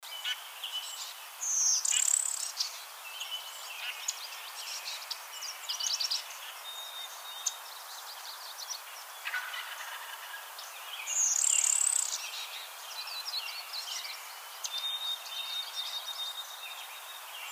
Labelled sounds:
Blue-winged Warbler (Vermivora cyanoptera)
- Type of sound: song
- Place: Elsen's Hill, DuPage County, Illinois, United States
- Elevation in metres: 240
- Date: 2016-04-27 06:46